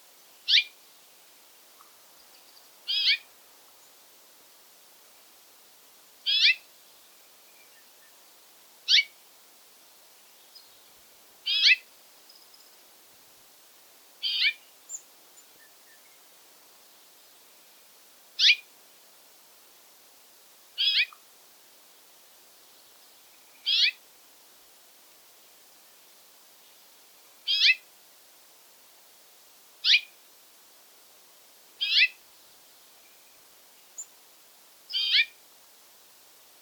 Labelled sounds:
House Finch (Haemorhous mexicanus)
- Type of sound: call